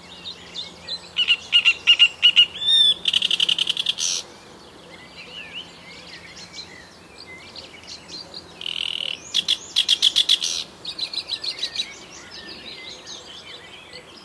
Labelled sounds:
Great Reed Warbler (Acrocephalus arundinaceus)
- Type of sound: song